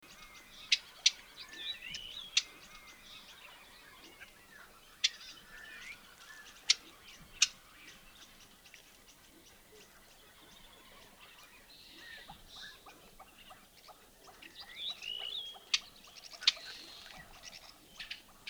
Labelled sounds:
Eastern Olivaceous Warbler (Iduna pallida)
- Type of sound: call
- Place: Afar Plains, Ethiopia
- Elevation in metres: 950
- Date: 2014-12-22 08:00
- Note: calls from a bird moving at mid-height in a tall riparian corridor along a dry streambed